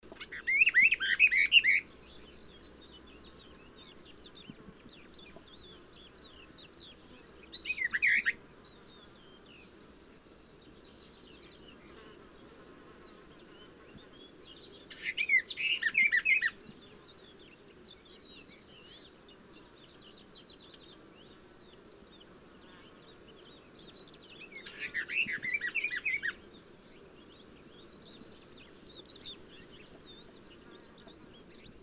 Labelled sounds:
Western Orphean Warbler (Curruca hortensis)
- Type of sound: song
- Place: El Bages (near Els Prats de Rei), Barcelona, Catalunya, Spain
- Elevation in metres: 650
- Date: 2017-06-13 09:30